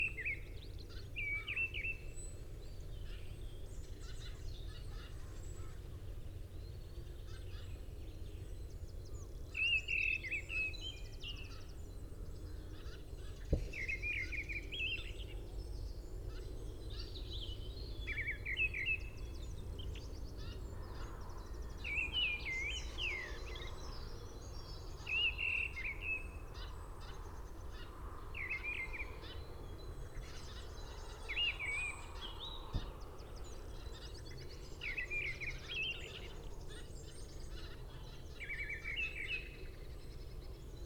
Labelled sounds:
Mistle Thrush (Turdus viscivorus)
- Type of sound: song
- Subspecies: viscivorus
- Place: Ryedale District (near West Lutton), North Yorkshire, England, United Kingdom
- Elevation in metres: 100
- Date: 2018-03-25 07:13